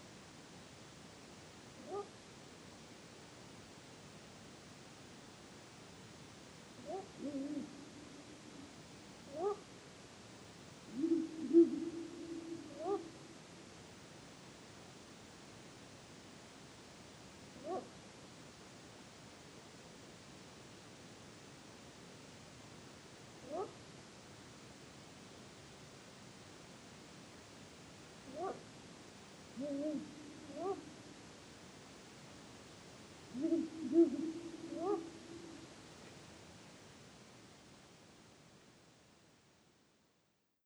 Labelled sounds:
Ural Owl (Strix uralensis)
- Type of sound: song